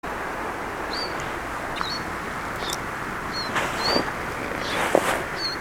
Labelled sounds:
Common Chiffchaff (Phylloscopus collybita)
- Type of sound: call
- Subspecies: tristis
- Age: juvenile
- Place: Khonuu, Momskiy Natsional'nyy Ulus, Sakha Republic, Russian Federation
- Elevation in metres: 200
- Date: 2018-07-19 10:30